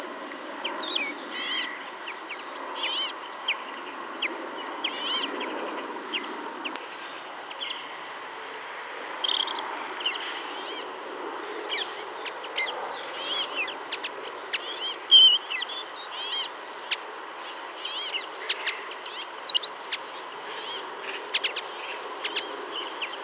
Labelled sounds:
Brambling (Fringilla montifringilla)
- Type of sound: flight call
- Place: Gif-sur-Yvette, Essonne, Île-de-France, France
- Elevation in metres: 70
- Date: 2017-10-18 08:00